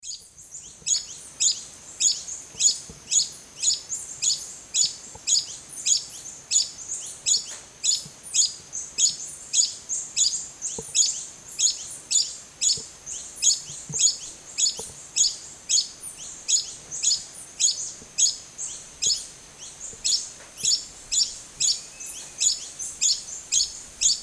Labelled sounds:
Long-billed Hermit (Phaethornis longirostris)
- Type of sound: song
- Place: Pipeline Road, Panama
- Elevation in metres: 70
- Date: 2012-02-19